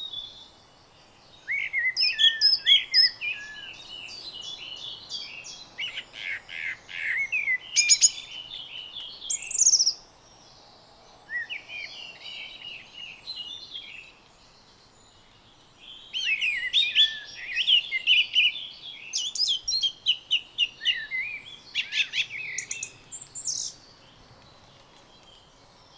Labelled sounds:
Song Thrush (Turdus philomelos)
- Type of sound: song